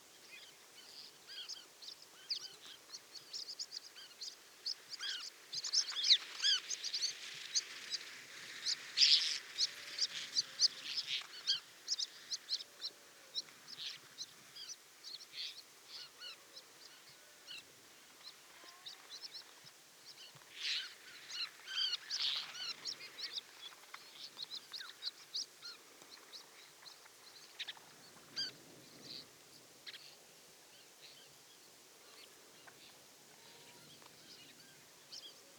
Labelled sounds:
Pere David's Snowfinch (Pyrgilauda davidiana)
- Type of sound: alarm call, call, flight call, raspy interaction calls
- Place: Ögiy, Ulziit, Arkhangai, Mongolia
- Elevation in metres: 1300
- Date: 2022-09-09 08:00